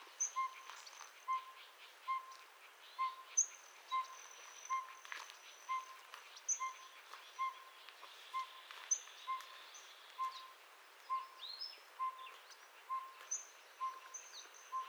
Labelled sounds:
Northern Pygmy Owl (Glaucidium californicum)
- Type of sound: song